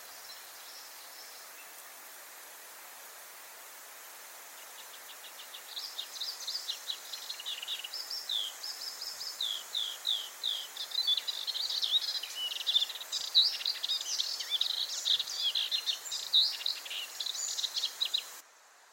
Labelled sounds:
Melodious Warbler (Hippolais polyglotta)
- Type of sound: song